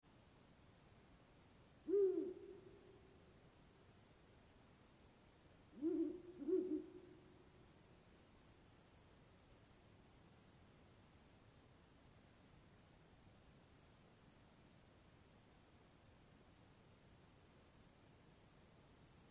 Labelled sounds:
Ural Owl (Strix uralensis)
- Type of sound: song
- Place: Velké Karlovice, Vsetín, Zlínský kraj, Czech Republic
- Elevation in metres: 600
- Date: 2018-03-07 19:00